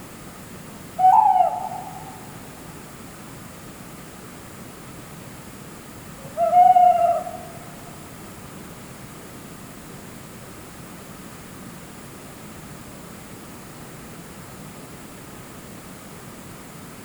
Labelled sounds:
Tawny Owl (Strix aluco)